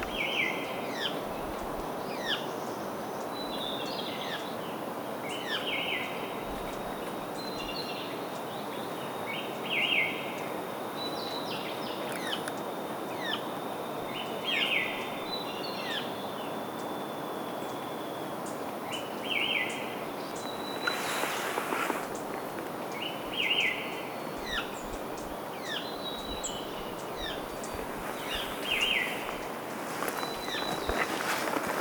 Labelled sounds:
Spotted Nutcracker (Nucifraga caryocatactes)
- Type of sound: call